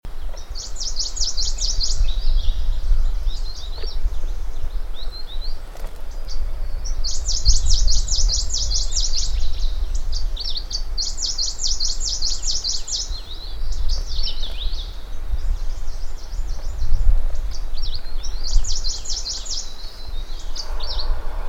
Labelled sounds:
Claudia's Leaf Warbler (Phylloscopus claudiae)
- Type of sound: call, song
- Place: Tang Jia He Nature Reserve, Sichuan, China
- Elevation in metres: 1900
- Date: 2012-06-17 07:00